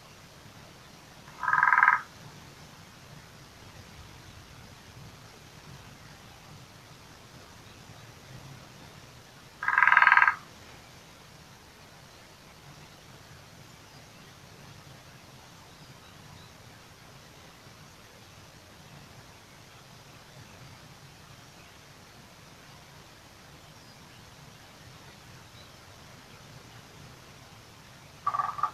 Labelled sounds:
Lesser Spotted Woodpecker (Dryobates minor)